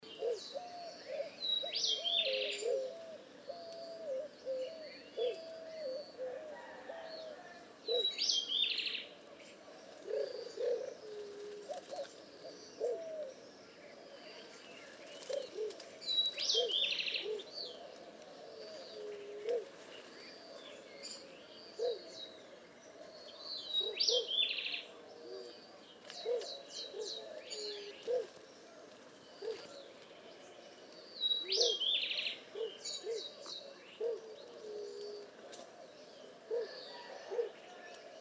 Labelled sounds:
Russet-crowned Motmot (Momotus mexicanus)
- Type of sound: call, interaction calls
- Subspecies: vanrossemi
- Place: Parque La Colorada, Álamos, Sonora, Mexico
- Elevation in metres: 400
- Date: 2018-07-27 05:57
- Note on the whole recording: At least eight, possibly ten, all present all the time in this 12 m tall, 15 m wide fig tree; may be two family groups or clans, often four together peacefully, the groups of 4+ moving in slow waves back and forth against each other, about three back and forths during this, establishing some kind of authority until turned back; only one physical battle seen, plus some short dashes to displace another bird, but overall mostly gentle waves; at the end, both had receded toward their respective areas; most action 5-10 m up; one peak about 3:18; divided cut, this the second half (the other is XC446511)